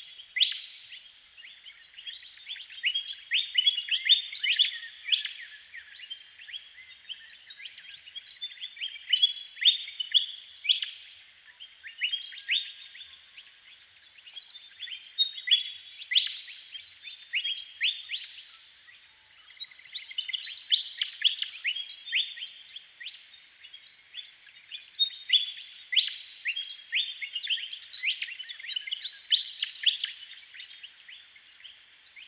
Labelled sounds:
Willie Wagtail (Rhipidura leucophrys)
- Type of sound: song